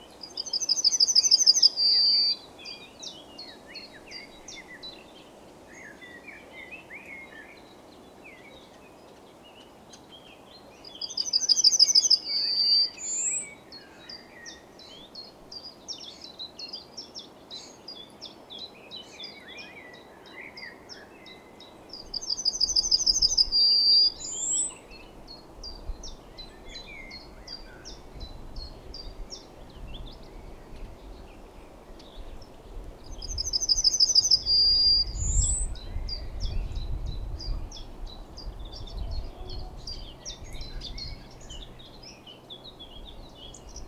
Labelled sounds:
Yellowhammer (Emberiza citrinella)
- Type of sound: song